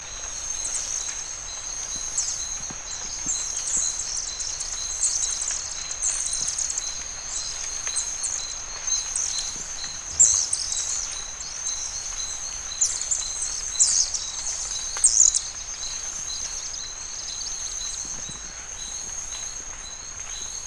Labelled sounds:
Band-rumped Swift (Chaetura spinicaudus)
- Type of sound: call
- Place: Rio Grande area, Bolivar, Venezuela
- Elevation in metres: 100
- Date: 1994-02-14
- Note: ID certainty 100%. (Archiv. tape 7 side B track 3 seq. A)